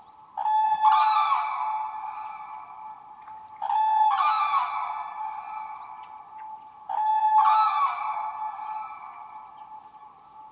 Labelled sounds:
Common Crane (Grus grus)
- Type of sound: call